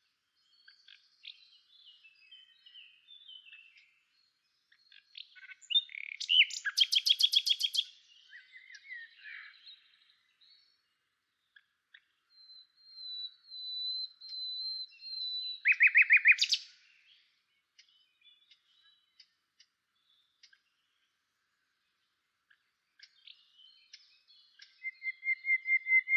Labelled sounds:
Common Nightingale (Luscinia megarhynchos)
- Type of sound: song